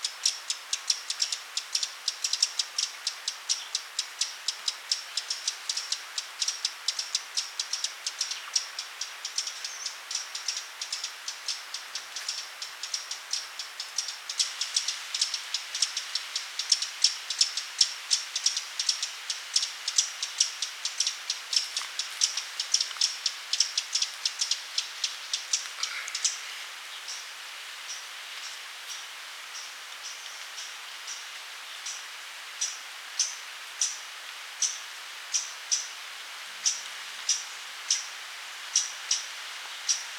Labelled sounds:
Plain Flowerpecker (Dicaeum minullum)
- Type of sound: alarm call